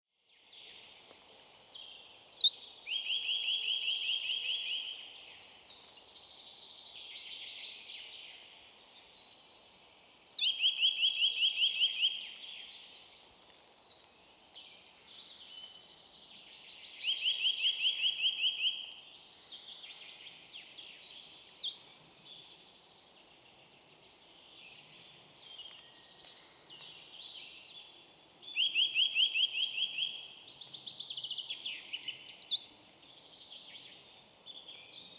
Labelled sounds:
Eurasian Treecreeper (Certhia familiaris)
- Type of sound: song
- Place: Niepołomice Forest, Wieliczka County, Lesser Poland Voivodeship, Poland
- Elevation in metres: 200
- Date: 2024-03-31 10:45
- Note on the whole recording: High-pass filtered. mixpre3 + pro mini parabolic (aom5024)